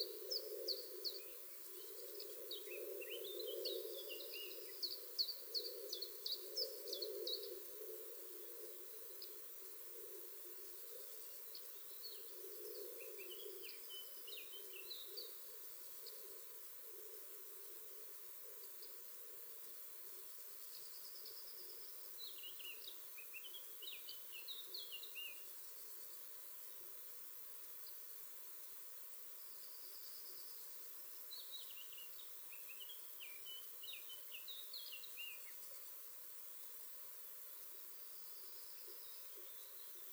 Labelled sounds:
Common Chiffchaff (Phylloscopus collybita)